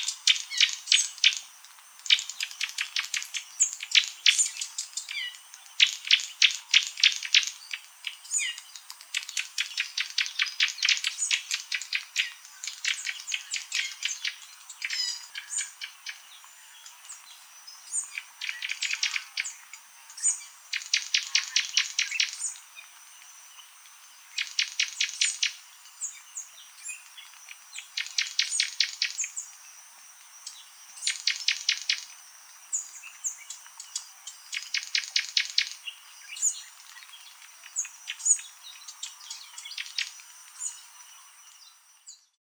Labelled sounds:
Grey-backed Camaroptera (Camaroptera brevicaudata)